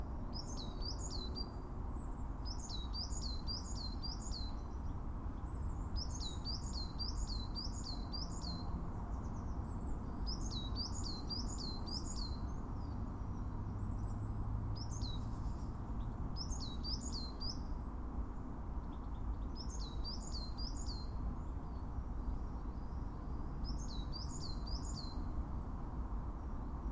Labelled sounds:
Coal Tit (Periparus ater)
- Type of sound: call
- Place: Great Britain (near London), Greater London, England, United Kingdom
- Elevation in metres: 70
- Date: 2020-08-19 06:00